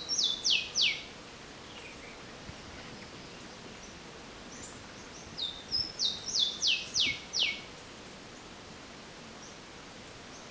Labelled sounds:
Black-faced Grosbeak (Caryothraustes poliogaster)